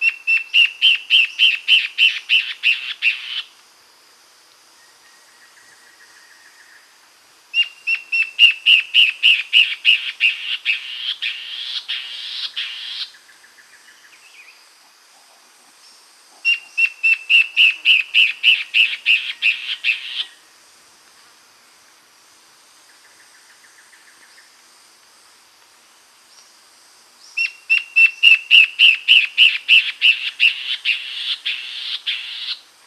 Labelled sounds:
Yellow-breasted Warbling Antbird (Hypocnemis subflava)